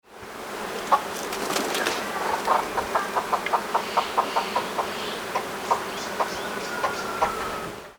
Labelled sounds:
Jackson's Hornbill (Tockus jacksoni)
- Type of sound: call
- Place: Nchorora Spring, Lake Bogoria, Kenya
- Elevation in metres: 1000
- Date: 2018-11-03 11:00
- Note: Slight variation of usual call with some rolling notes